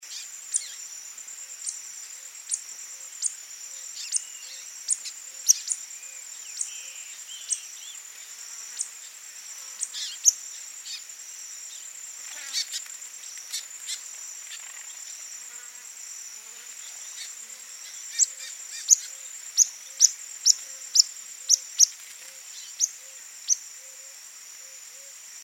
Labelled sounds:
Rufous-fronted Thornbird (Phacellodomus rufifrons)
- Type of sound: call
- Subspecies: rufifrons
- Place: Reserva Ecológica de Guapiaçu, RJ, Brazil
- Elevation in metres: 35
- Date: 2005-04-21 09:00